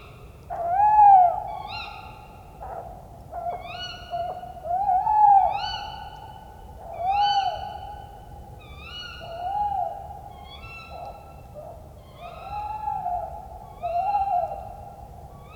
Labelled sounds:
Tawny Owl (Strix aluco)